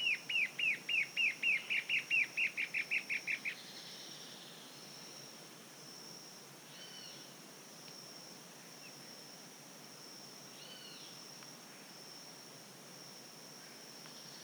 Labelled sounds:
Silvery-flanked Antwren (Myrmotherula luctuosa)